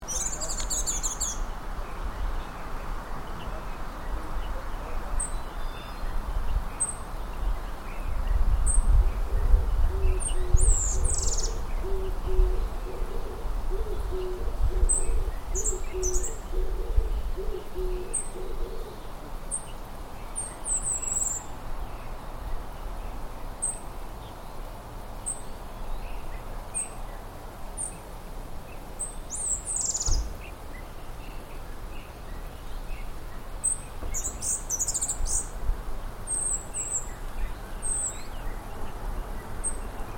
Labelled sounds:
Ferruginous Flycatcher (Muscicapa ferruginea)
- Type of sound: song
- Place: Heping District, Taichung City, Taiwan
- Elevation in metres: 2200
- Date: 2017-05-09 06:30